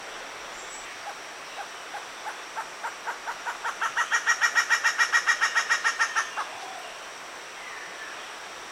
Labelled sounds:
Sri Lanka Grey Hornbill (Ocyceros gingalensis)
- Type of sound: call
- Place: Kudawa town, Ratnapura, Sabaragamuwa Province, Sri Lanka
- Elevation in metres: 300
- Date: 2016-12-04 06:00